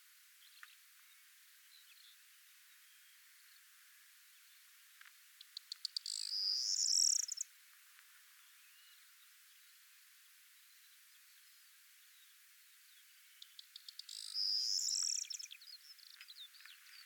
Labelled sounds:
Corn Bunting (Emberiza calandra)
- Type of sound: song